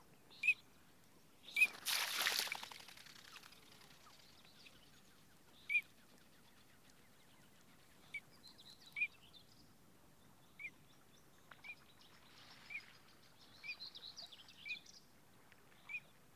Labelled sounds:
Eurasian Teal (Anas crecca)
- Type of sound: call
- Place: Brusviken, Gotland, Sweden
- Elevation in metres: 0
- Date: 2015-05-26 06:16
- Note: Came flying and landed in the water just in front of me, but immediately flew off again